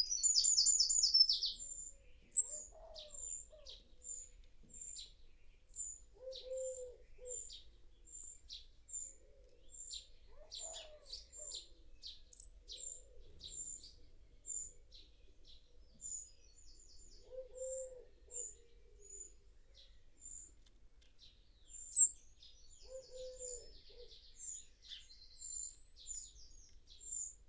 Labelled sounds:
Eurasian Wren (Troglodytes troglodytes)
- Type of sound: call